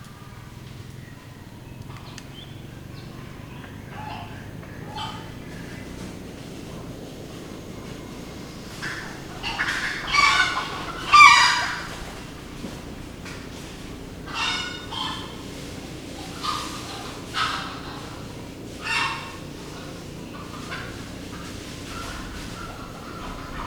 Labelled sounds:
Red Junglefowl (Gallus gallus)
- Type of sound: alarm call